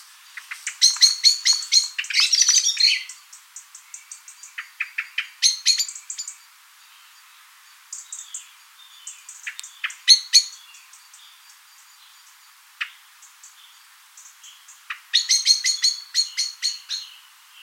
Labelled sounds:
Common Blackbird (Turdus merula)
- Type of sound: alarm call
- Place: Tombeek Kerkstraat (near Overijse), Vlaams-Brabant, Vlaanderen, Belgium
- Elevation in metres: 10
- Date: 2020-03-25 18:00